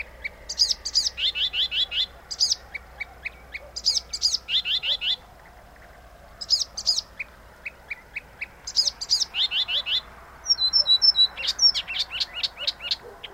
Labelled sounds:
Blyth's Reed Warbler (Acrocephalus dumetorum)
- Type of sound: song